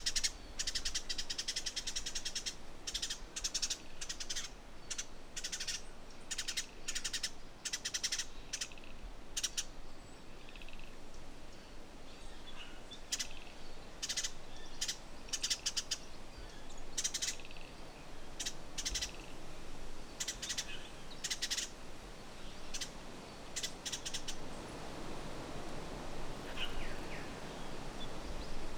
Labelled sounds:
New Holland Honeyeater (Phylidonyris novaehollandiae)
- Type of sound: call
- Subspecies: campbelli
- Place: Menzies, Kangaroo Island Council, South Australia, Australia
- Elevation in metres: 110
- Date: 2023-05-10